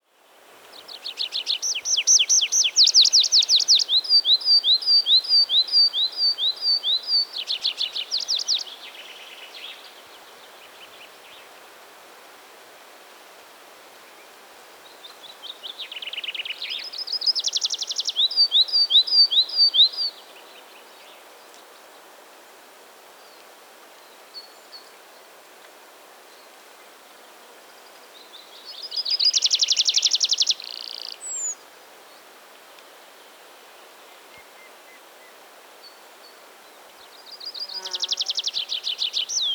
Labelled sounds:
Tree Pipit (Anthus trivialis)
- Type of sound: aberrant, song
- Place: Sipoonkorpi, Sipoo, Uusimaa, Finland
- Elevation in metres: 40
- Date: 2021-06-14 08:50
- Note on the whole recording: Slightly aberrant endings in first two phrases